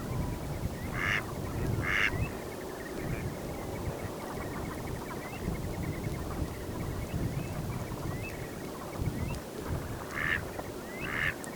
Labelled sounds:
Mallard (Anas platyrhynchos)
- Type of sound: call